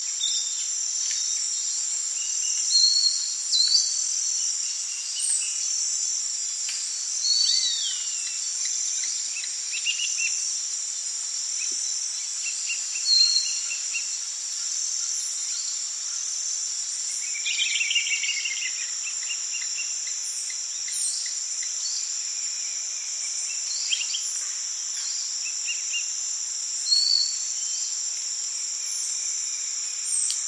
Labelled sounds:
Violaceous Euphonia (Euphonia violacea)
- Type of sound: call
- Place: Roura, Beauséjour, French Guiana
- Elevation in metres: 110
- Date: 2019-03-26 11:00